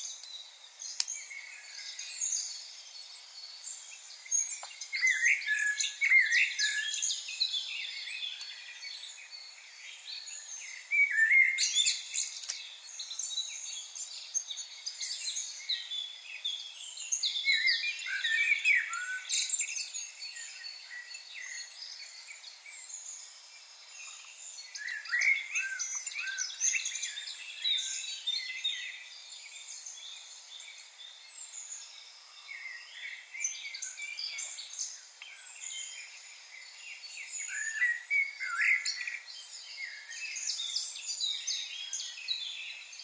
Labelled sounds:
Common Blackbird (Turdus merula)
- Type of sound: song